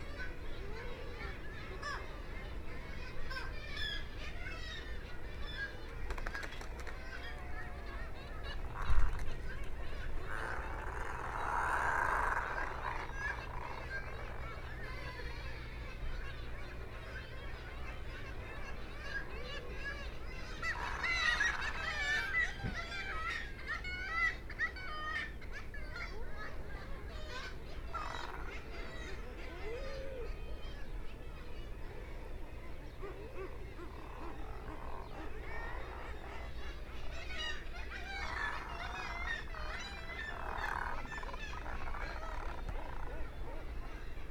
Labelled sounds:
Razorbill (Alca torda)